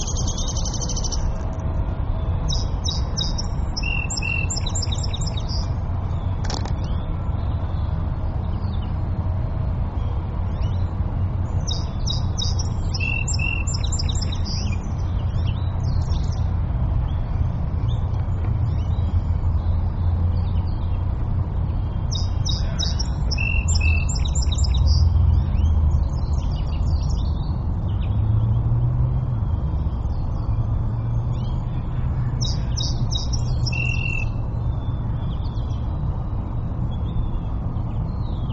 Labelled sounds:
Song Sparrow (Melospiza melodia)
- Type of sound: song